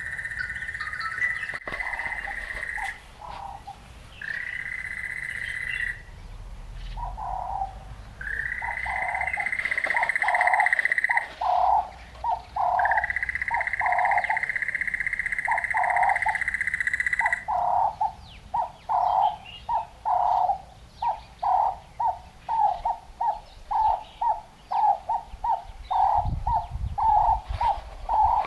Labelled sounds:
Ring-necked Dove (Streptopelia capicola)
- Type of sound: call